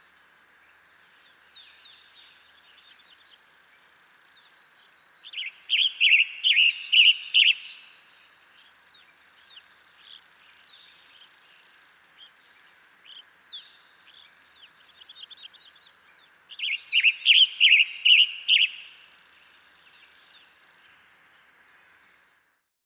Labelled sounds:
Western Tanager (Piranga ludoviciana)
- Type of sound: song